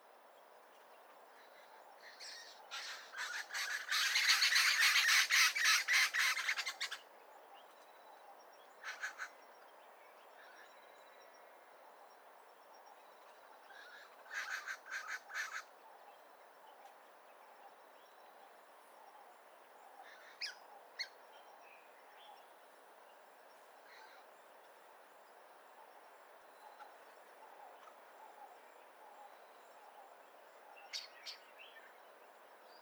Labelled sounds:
Brown Babbler (Turdoides plebejus)
- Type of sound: call
- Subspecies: platycirca
- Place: Diembéring (fields SW), Oussouye, Casamance, Senegal
- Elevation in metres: 10
- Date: 2017-03-06 07:00
- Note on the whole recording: Calling several times at start of recording, then again at 0:42